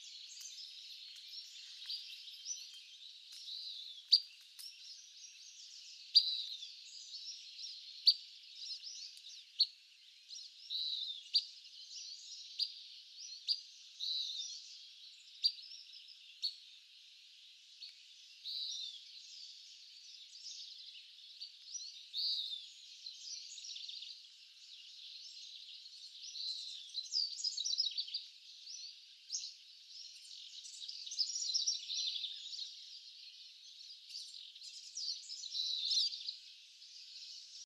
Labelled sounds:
Hammond's Flycatcher (Empidonax hammondii)
- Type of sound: call